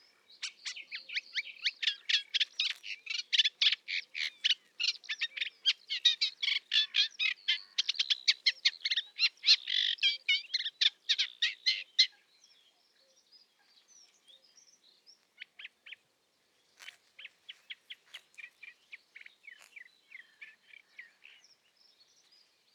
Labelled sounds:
Eurasian Reed Warbler (Acrocephalus scirpaceus)
- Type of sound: song